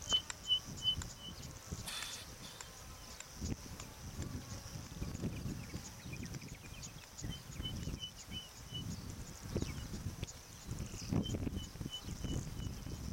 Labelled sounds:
Wing-snapping Cisticola (Cisticola ayresii)
- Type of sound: song
- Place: Nairobi, Nairobi, Kenya
- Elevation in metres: 1600
- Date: 2015-05-31 15:00
- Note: Heard and seen several times over 5 hours in Nairobi National Park